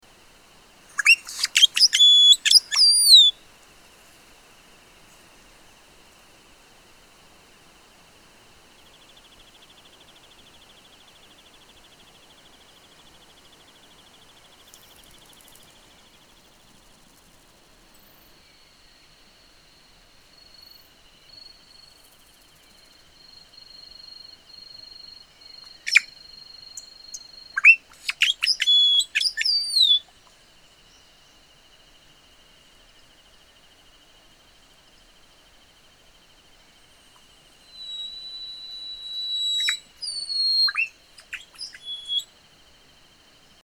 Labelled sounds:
Red-bellied Grackle (Hypopyrrhus pyrohypogaster)
- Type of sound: song
- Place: RNA Arrierito Antioqueño, Anorí, Antioquia, Colombia
- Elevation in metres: 1650
- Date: 2011-06-18 06:10
- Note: natural vocalization; song from one of a pair